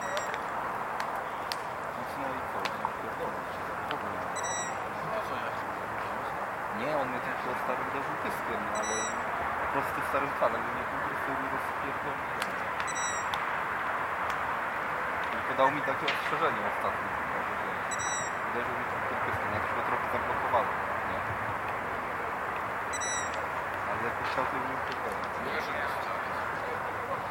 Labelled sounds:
Long-eared Owl (Asio otus)
- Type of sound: call